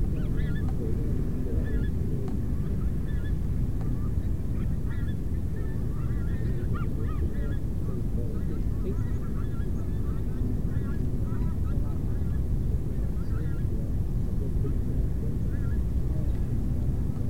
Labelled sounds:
Pink-footed Goose (Anser brachyrhynchus)
- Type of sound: flight call